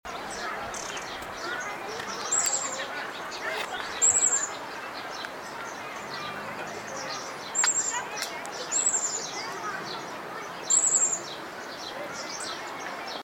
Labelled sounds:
White-throated Bushtit (Aegithalos niveogularis)
- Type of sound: call
- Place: mukteshwar uttrakhand, India
- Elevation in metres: 2200
- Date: 2012-05-14